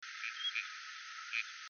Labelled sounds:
Gadwall (Mareca strepera)
- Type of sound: flight call
- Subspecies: strepera
- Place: Lommel, Limburg, Vlaams Gewest, Belgium
- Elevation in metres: 50
- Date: 2017-10-05 02:00
- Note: Nachtopname telpost Kristallijn Maatheide